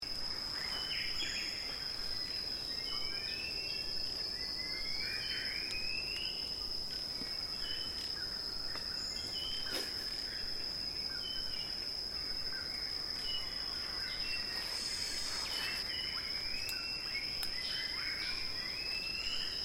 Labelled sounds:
Fraser's Rufous Thrush (Stizorhina fraseri)
- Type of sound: song
- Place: Mbam et Djerem National Park, WCS research station for Chimpanzee studies, main camp, Cameroon
- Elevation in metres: 750
- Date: 2019-03-04 08:00
- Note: Second cut of the same male as XC498516, I guess?, but three minutes later. Same habitat conditions and distance for me. Ohter species at background not identified yet